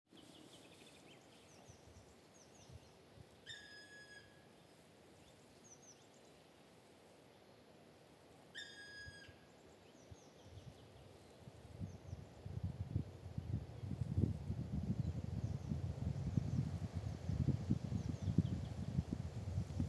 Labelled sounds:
Black Woodpecker (Dryocopus martius)
- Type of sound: call
- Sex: male
- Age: adult
- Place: Sila National Park, Province of Cosenza, Calabria, Italy
- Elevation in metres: 1600
- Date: 2023-03-16 13:44
- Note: sp./glc